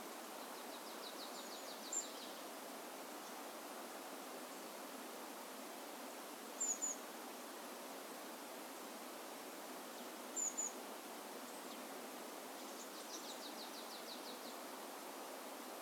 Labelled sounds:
Marsh Tit (Poecile palustris)